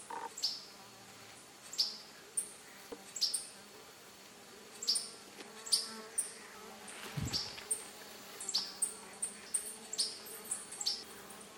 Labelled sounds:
Silver-beaked Tanager (Ramphocelus carbo)
- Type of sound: call
- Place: Sinop, Mato Grosso, Estrada Clotilde, Brazil
- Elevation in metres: 380
- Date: 2022-09-17 6:51
- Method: in the hand